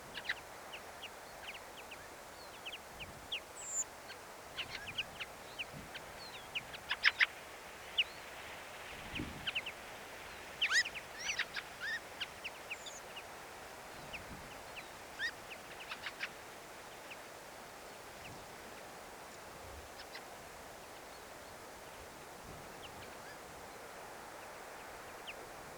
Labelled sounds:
Fieldfare (Turdus pilaris)
- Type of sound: flight call
- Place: Armorique Natural Regional Park (near Ouessant), Finistère, Bretagne, France
- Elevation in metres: 30
- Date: 2021-11-11 08:00